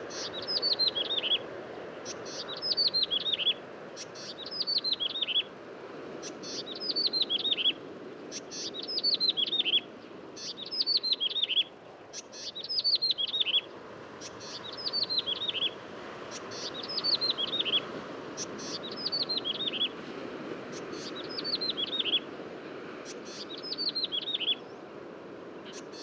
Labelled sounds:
Yellow-bellied Prinia (Prinia flaviventris)
- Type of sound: song